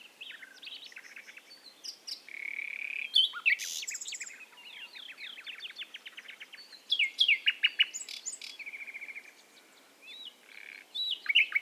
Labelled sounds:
Common Nightingale (Luscinia megarhynchos)
- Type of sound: song